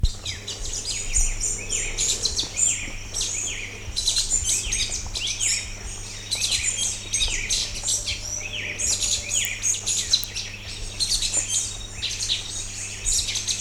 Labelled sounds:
Ochre-breasted Tanager (Chlorothraupis stolzmanni)
- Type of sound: song
- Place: Bilsa Research Station, Ecuador
- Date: 2002-10-07 06:30